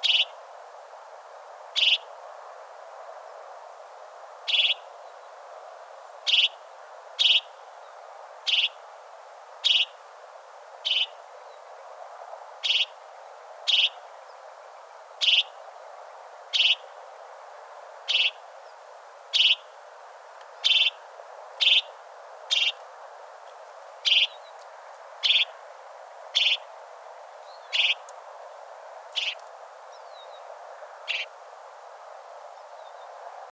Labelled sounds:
Bewick's Wren (Thryomanes bewickii)
- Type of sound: call